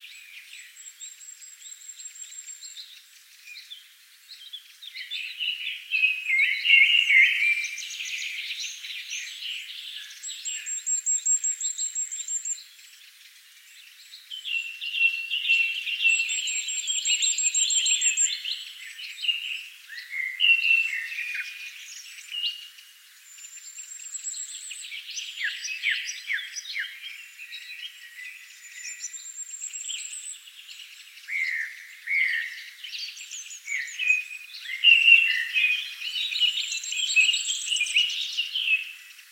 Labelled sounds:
Song Thrush (Turdus philomelos)
- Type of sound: call
- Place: Siebentischwald, Augsburg, Bavarian Swabia, Bavaria, Germany
- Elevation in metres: 500
- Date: 2014-06-02 09:00